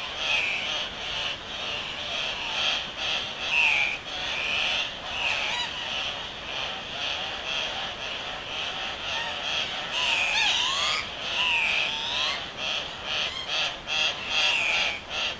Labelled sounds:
Andean Cock-of-the-rock (Rupicola peruvianus)
- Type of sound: call